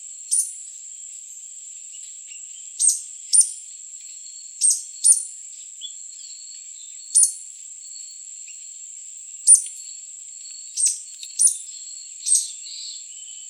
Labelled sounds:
Checker-throated Stipplethroat (Epinecrophylla fulviventris)
- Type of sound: call
- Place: Luis Vargas Torres (Cab. en Playa de Oro) (near Playa de Oro), Eloy Alfaro, Esmeraldas, Ecuador
- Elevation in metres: 90
- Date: 2019-11-07 09:00